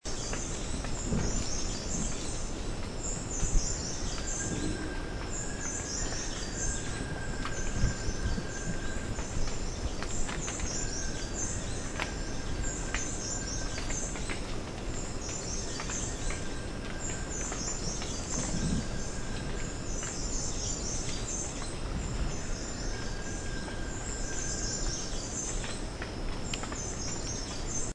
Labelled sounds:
Streak-throated Hermit (Phaethornis rupurumii)
- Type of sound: song
- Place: Belo Monte, left bank of Rio Xingu, Pará, Brazil
- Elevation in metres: 100
- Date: 2008-04-21 09:30
- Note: undergrowth of secondary land forest, in an island in Rio Xingu